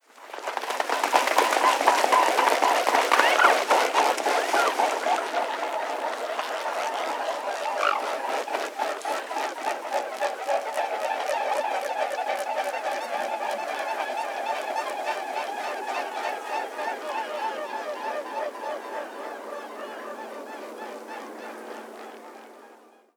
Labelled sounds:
Mute Swan (Cygnus olor)
- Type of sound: flight call
- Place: Tychy, Tychy, Śląskie, Poland
- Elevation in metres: 240
- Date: 2021-02-14 12:50
- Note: Small river , ME 66, ZOOM H5